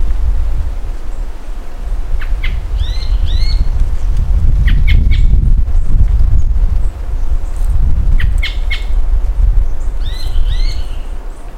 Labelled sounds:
Rufous Spinetail (Synallaxis unirufa)
- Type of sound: song